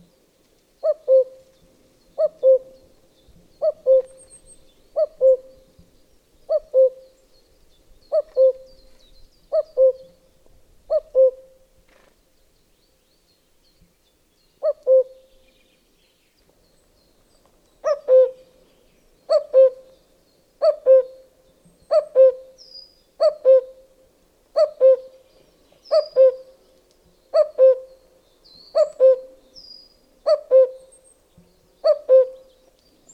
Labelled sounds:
Common Cuckoo (Cuculus canorus)
- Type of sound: song